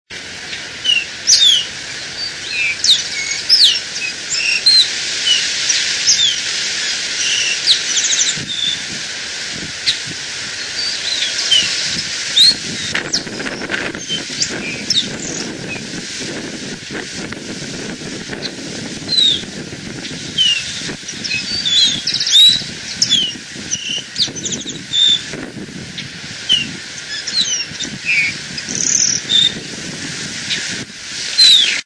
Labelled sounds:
Greyish Baywing (Agelaioides badius)
- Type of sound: song
- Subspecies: badius
- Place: Reserva Ecológica Costanera Sur, Buenos Aires, Argentina
- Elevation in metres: 0
- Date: 2003-11-21